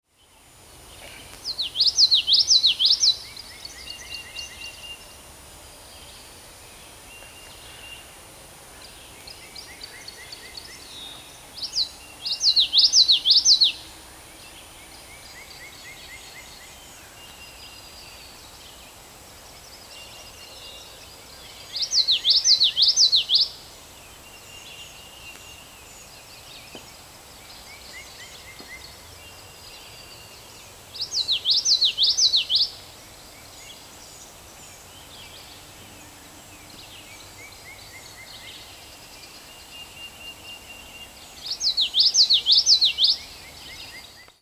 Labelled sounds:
Common Yellowthroat (Geothlypis trichas)
- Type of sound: song
- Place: Big Creek Trail - Forsyth, Georgia, United States
- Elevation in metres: 310
- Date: 2011-04-20 08:30
- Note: Singing from perch above recordist